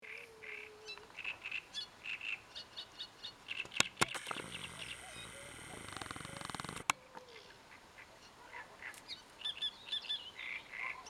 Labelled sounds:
Great Reed Warbler (Acrocephalus arundinaceus)
- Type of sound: song
- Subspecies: arundinaceus
- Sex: male
- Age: adult
- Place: Toky, Pidvolochys'kyi district, Ternopil's'ka oblast, Ukraine
- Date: 2021-06-27 21:36